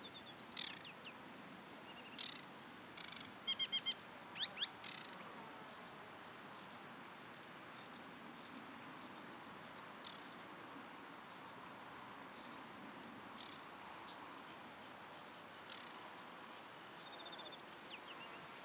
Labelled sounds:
Aquatic Warbler (Acrocephalus paludicola)
- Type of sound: song